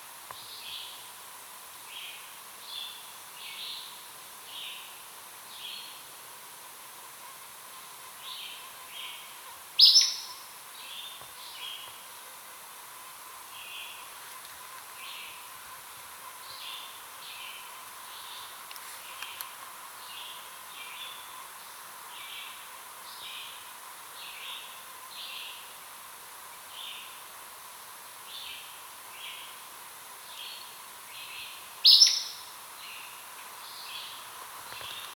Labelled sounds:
Acadian Flycatcher (Empidonax virescens)